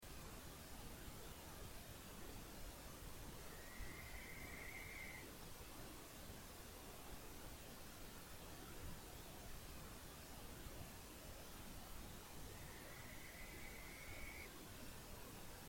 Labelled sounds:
Western Barn Owl (Tyto alba)
- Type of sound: call
- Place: Thorncombe Street, Surrey, England, United Kingdom
- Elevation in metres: 110
- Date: 2018-05-20 03:23